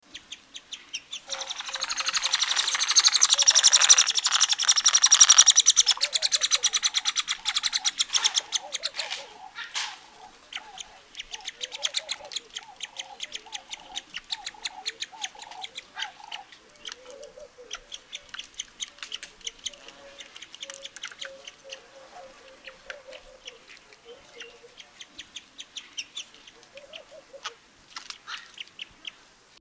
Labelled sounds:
Black-billed Wood Hoopoe (Phoeniculus somaliensis)
- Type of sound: call
- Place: Dola Mena-Negele road near Genale river, Ethiopia
- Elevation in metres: 1500
- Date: 2015-01-03 16:30
- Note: natural vocalization; calls from the same pair as in XC267016